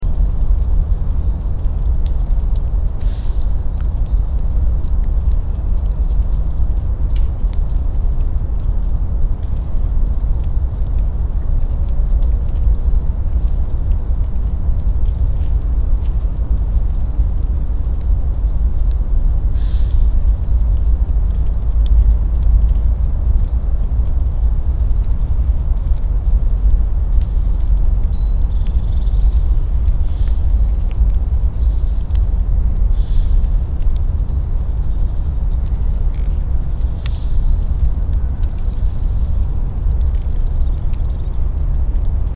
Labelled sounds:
Goldcrest (Regulus regulus)
- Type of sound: call
- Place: Wageningen-Hoog, Netherlands
- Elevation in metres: 50
- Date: 2011-01-19 15:30